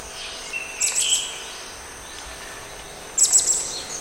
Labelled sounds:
Sri Lanka Hanging Parrot (Loriculus beryllinus)
- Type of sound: flight call
- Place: Kitulgala, Sri Lanka
- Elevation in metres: 80
- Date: 2014-12-17 16:30